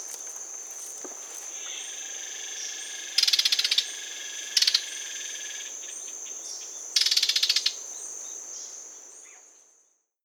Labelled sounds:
White-breasted Wood Wren (Henicorhina leucosticta)
- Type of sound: call
- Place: Nuevo Mundo, Resguardo Indígena Jardín de la Sierra, Orito, Putumayo, Colombia
- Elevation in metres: 1200
- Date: 2019-01-02 16:30